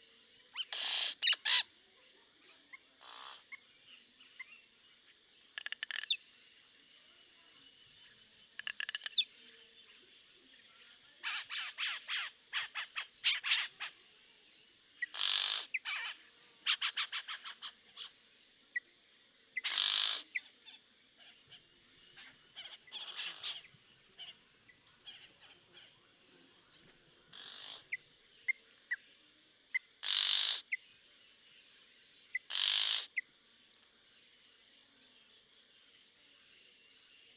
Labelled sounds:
Yellow-rumped Cacique (Cacicus cela)